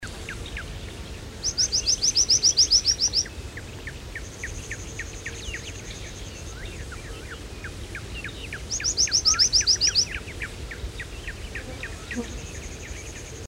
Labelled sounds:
White-browed Gnatcatcher (Polioptila bilineata)
- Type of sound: song
- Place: Guayas: 3 km E Pacoa Beach, Ecuador
- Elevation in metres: 10
- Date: 2003-02-16